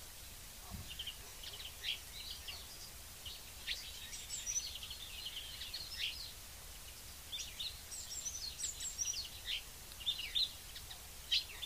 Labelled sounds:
Common Linnet (Linaria cannabina)